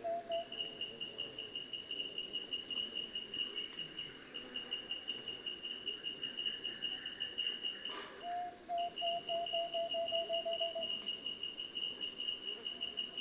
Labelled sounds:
Yellow-spotted Barbet (Buccanodon duchaillui)
- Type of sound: song